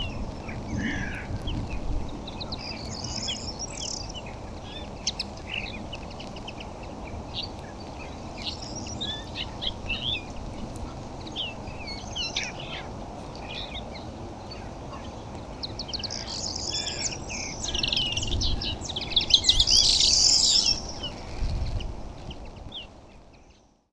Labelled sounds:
Corn Bunting (Emberiza calandra)
- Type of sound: song